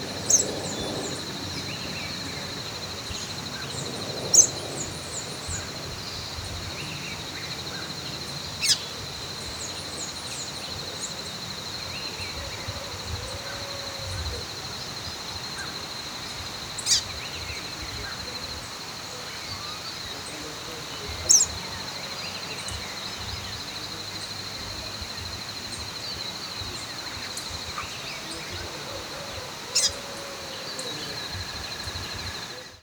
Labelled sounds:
Yellow-bellied Seedeater (Sporophila nigricollis)